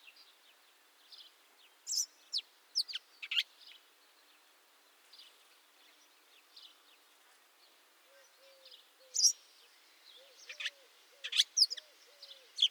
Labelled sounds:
Red-backed Shrike (Lanius collurio)
- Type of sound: song